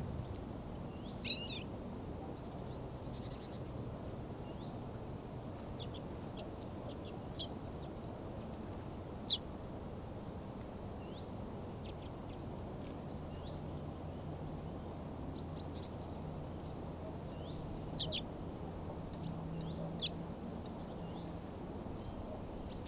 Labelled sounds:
Common Redpoll (Acanthis flammea)
- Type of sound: call